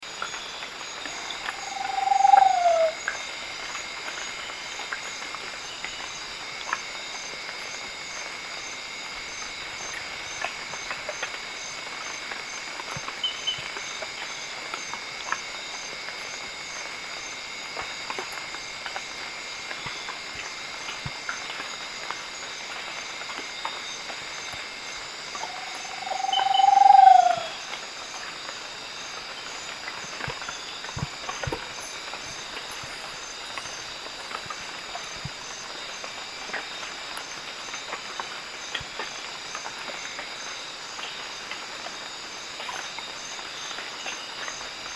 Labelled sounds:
Choco Screech Owl (Megascops centralis)
- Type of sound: song
- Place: Cerro Pirre (lower), Panama
- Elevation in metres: 90
- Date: 2016-12-11